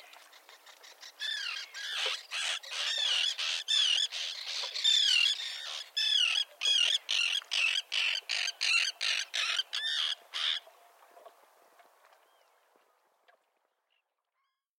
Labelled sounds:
Common Tern (Sterna hirundo)